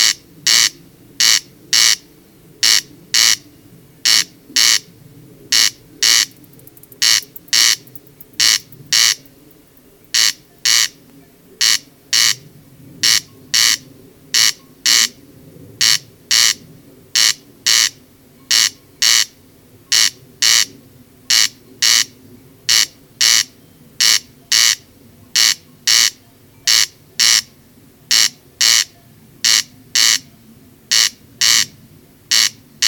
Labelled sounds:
Corn Crake (Crex crex)
- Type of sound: song